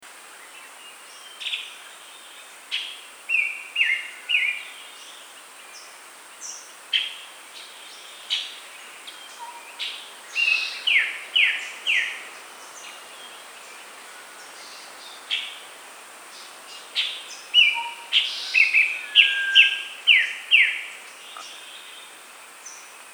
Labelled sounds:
Sharpe's Greenbul (Phyllastrephus alfredi)
- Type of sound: song
- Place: Chowo Forest patch, Nyika NP, Malawi
- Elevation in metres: 2200
- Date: 2015-12-02 10:19